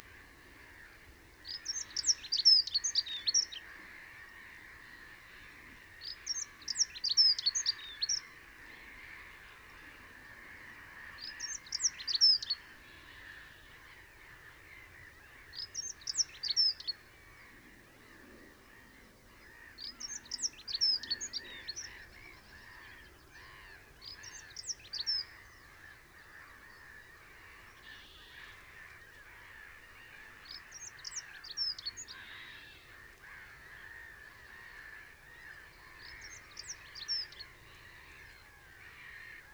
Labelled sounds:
Dunnock (Prunella modularis)
- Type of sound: song
- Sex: male
- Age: adult
- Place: Tacumshin Lake (East End), County Wexford, Ireland
- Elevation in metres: 0
- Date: 2024-03-15 18:00